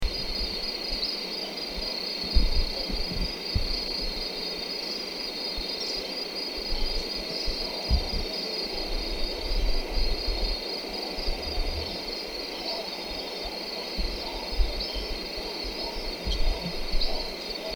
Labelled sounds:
Scarlet Flycatcher (Pyrocephalus rubinus)
- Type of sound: call
- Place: Guarau, Peruibe, Sao Paulo, Brazil
- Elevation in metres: 10
- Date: 2012-07-20 16:00